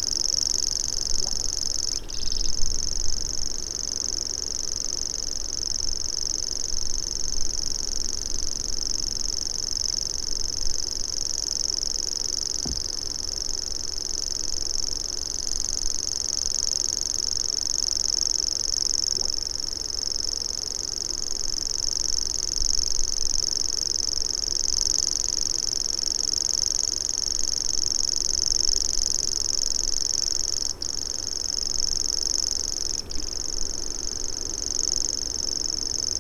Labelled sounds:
Common Grasshopper Warbler (Locustella naevia)
- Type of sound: song